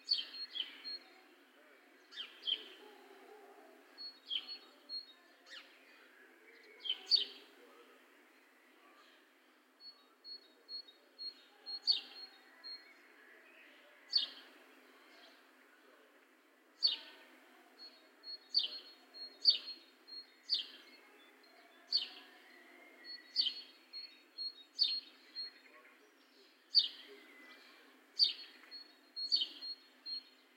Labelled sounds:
House Sparrow (Passer domesticus)
- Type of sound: call